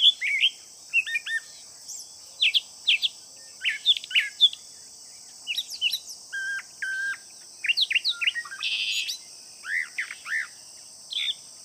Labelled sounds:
Brown Thrasher (Toxostoma rufum)
- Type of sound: song